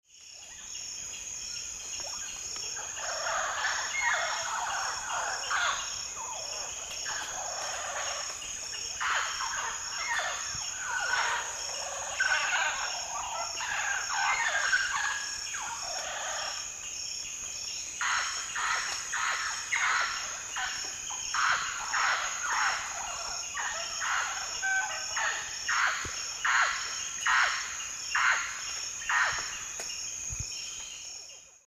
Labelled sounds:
Kawall's Amazon (Amazona kawalli)
- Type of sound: call
- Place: Tupana lodge, Amazonas, Brazil
- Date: 2009-07-12 06:30